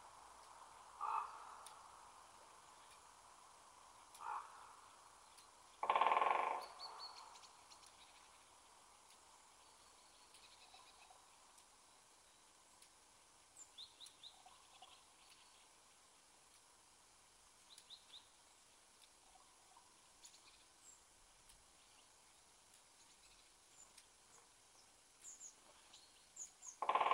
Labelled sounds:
Great Spotted Woodpecker (Dendrocopos major)